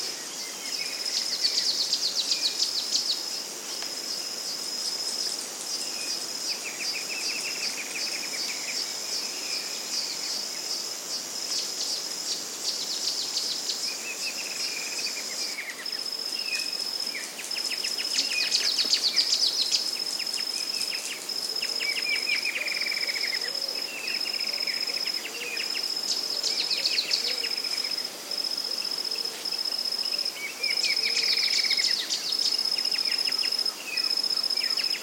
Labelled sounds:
Streak-capped Antwren (Terenura maculata)
- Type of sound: call, song
- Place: Reserva Biológica das Perobas, Tuneiras do Oeste, Brazil
- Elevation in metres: 500
- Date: 2019-10-12 08:00